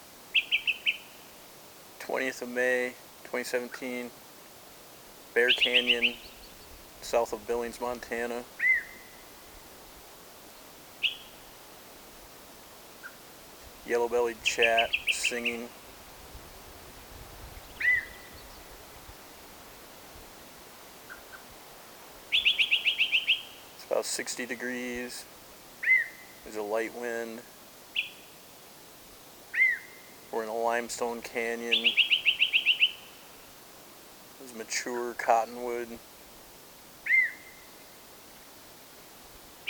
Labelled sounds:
Yellow-breasted Chat (Icteria virens)